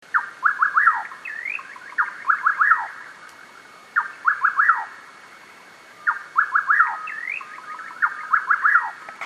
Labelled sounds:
Rufous Nightjar (Antrostomus rufus)
- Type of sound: song
- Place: Porto Estrela, Mato Grosso, Brazil
- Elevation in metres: 240
- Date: 2017-09-05 05:00